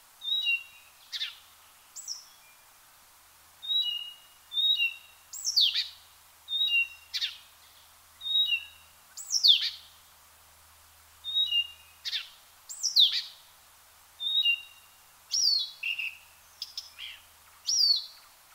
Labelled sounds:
Blyth's Reed Warbler (Acrocephalus dumetorum)